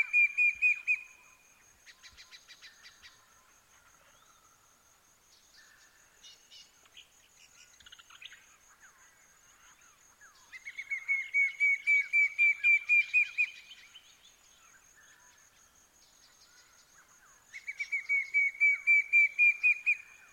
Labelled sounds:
Pallid Cuckoo (Cacomantis pallidus)
- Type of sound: call